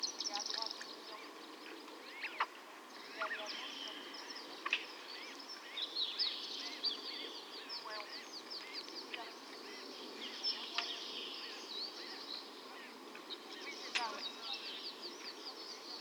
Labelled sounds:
Tufted Duck (Aythya fuligula)
- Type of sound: song
- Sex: male
- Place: Arrondissement de Thonon-les-Bains (near Vacheresse), Haute-Savoie, Auvergne-Rhône-Alpes, France
- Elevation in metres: 1700
- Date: 2022-06-06 07:00